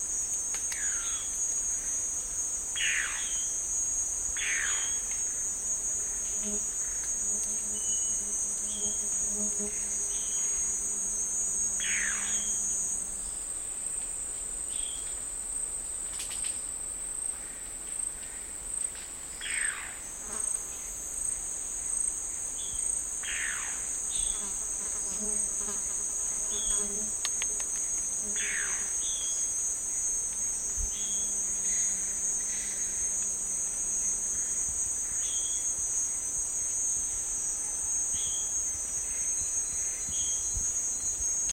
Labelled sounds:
Reddish-winged Bare-eye (Phlegopsis erythroptera)
- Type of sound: call